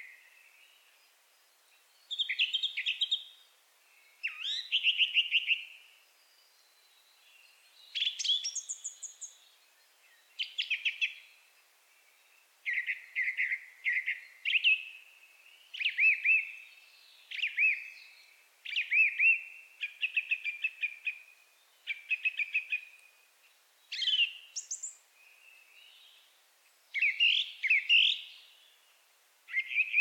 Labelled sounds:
Song Thrush (Turdus philomelos)
- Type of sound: song